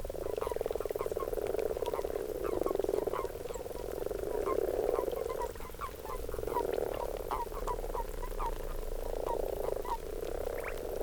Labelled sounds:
Common Frog (Rana temporaria)
- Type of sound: advertisement call